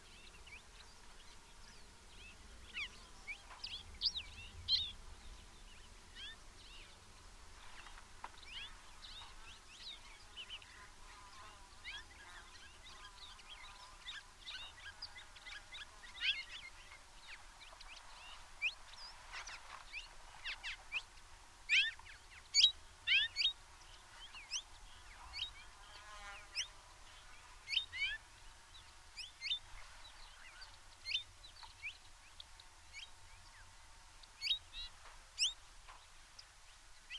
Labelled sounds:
Mongolian Finch (Bucanetes mongolicus)
- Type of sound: song and call
- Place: Sogety Valley, Kazakhstan
- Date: 2023-05-19 16:30